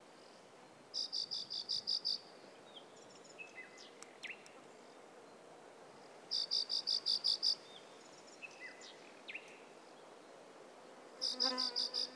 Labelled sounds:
Cirl Bunting (Emberiza cirlus)
- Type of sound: song
- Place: Primorsko North, Bulgaria
- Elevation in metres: 80
- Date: 2022-05-08 13:09